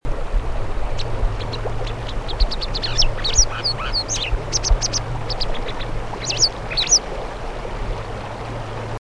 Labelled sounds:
White Wagtail (Motacilla alba)
- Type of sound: song
- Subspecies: personata
- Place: Dzhabagly village, southern Kazakhstan province, Kazakhstan
- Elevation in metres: 1100
- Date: 2008-06-03 17:00